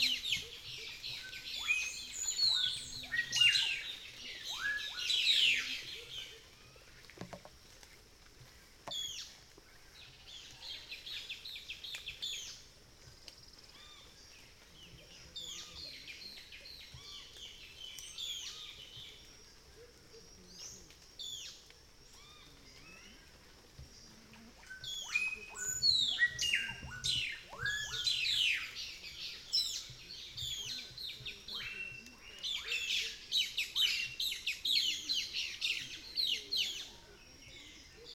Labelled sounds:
Melodious Blackbird (Dives dives)
- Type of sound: song